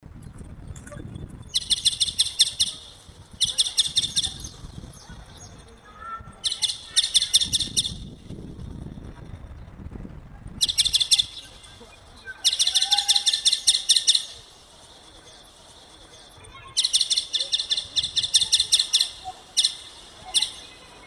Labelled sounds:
Grey-headed Kingfisher (Halcyon leucocephala)
- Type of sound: song
- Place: Praia, Praia, Cape Verde
- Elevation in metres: 10
- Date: 2016-04-29 08:00